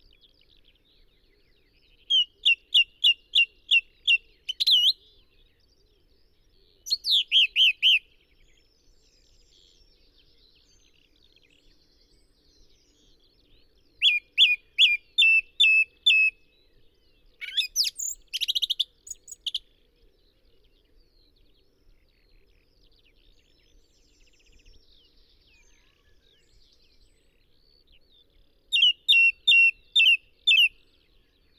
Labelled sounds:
Song Thrush (Turdus philomelos)
- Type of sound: song